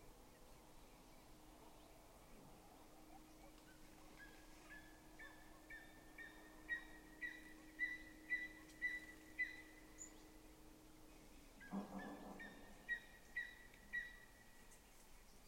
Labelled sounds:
Greater Spotted Eagle (Clanga clanga)
- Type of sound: call